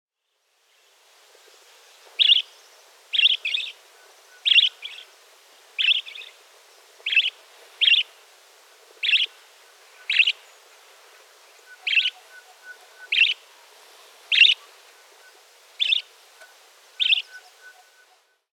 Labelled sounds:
Budgerigar (Melopsittacus undulatus)
- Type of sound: call
- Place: Sturt NP, Olive Downs area, New South Wales, Australia
- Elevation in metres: 190
- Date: 2020-08-27 08:30